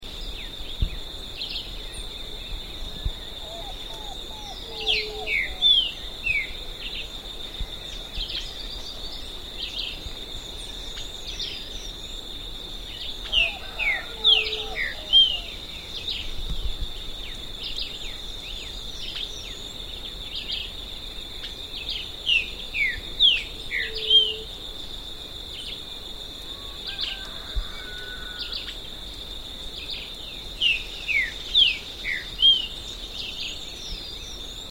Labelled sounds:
Green-winged Saltator (Saltator similis)
- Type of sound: song
- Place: Rio Carreiro, Serafina Corrêa, Rio Grande do Sul, Brazil
- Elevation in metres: 450
- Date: 2008-12-09